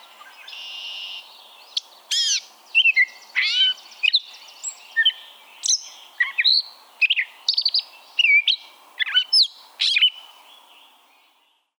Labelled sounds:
Grey Catbird (Dumetella carolinensis)
- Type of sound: song